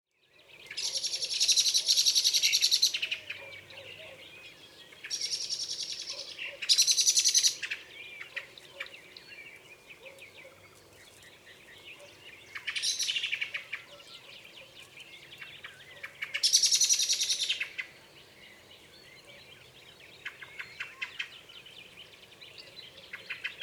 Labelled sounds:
Common Blackbird (Turdus merula)
- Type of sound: evening alarm
- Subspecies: aterrimus
- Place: Darkesh, Maneh Va Samalqan, North Khorasan Province, Iran
- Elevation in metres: 1400
- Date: 2022-04-29 19:35